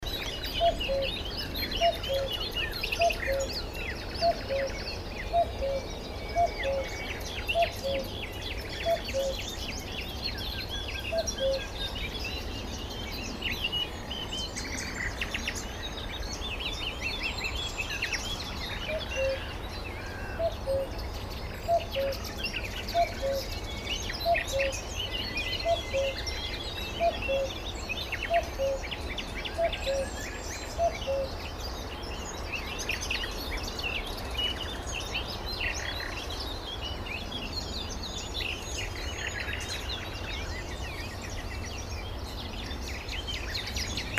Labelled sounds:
Common Cuckoo (Cuculus canorus)
- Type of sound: song
- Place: Lampertheim, Hessen, Germany
- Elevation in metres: 90
- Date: 2012-05-13 05:30
- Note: On a sheep pasture with oaks and poplars